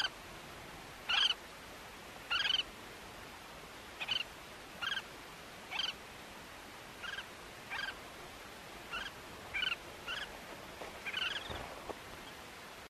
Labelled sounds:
Collared Pratincole (Glareola pratincola)